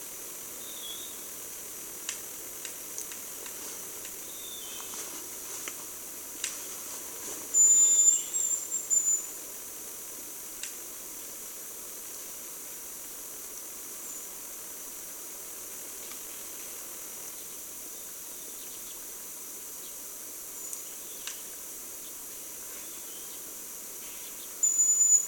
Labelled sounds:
Hazel Grouse (Tetrastes bonasia)